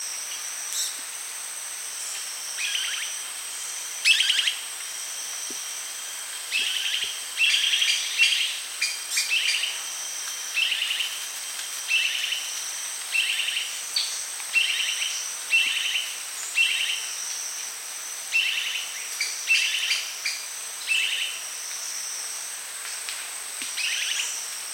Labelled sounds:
Yellow-throated Flycatcher (Conopias parvus)
- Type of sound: song
- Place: Kourou, piste de la Montagne Plomb, French Guiana
- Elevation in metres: 10
- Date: 2018-10-14 09:30